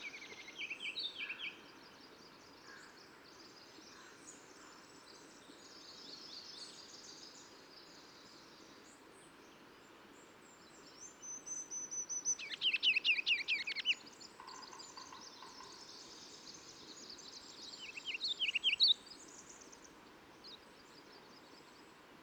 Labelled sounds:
Ruby-crowned Kinglet (Corthylio calendula)
- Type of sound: song